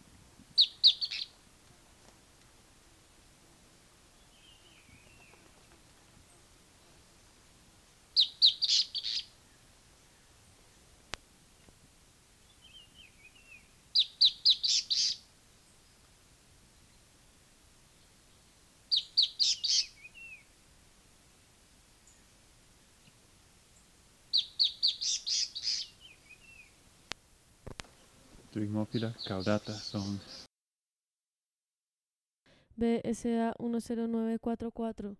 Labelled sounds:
Streak-headed Antbird (Drymophila striaticeps)
- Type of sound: song